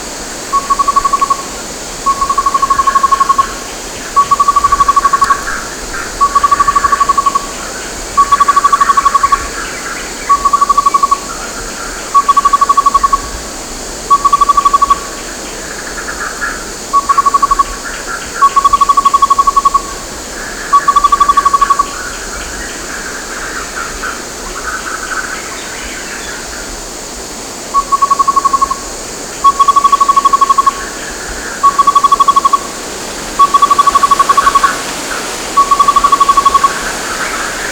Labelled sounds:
Yellow-rumped Tinkerbird (Pogoniulus bilineatus)
- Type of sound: song
- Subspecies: fischeri
- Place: Jozani Forest NP, Kusini, Unguja South Region, Tanzania
- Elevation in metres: 20
- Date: 2021-01-07 08:45